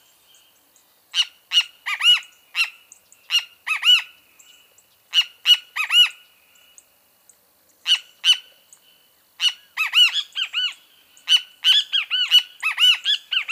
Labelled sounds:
Great Kiskadee (Pitangus sulphuratus)
- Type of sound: call